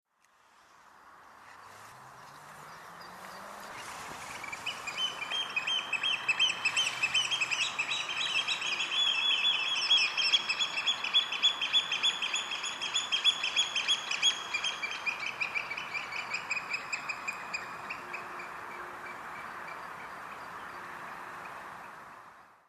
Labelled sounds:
Eurasian Oystercatcher (Haematopus ostralegus)
- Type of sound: call
- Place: Genneper Parken, Eindhoven, Noord-Brabant, Netherlands
- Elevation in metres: 20
- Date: 2020-03-14 12:16
- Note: flock of birds on the ground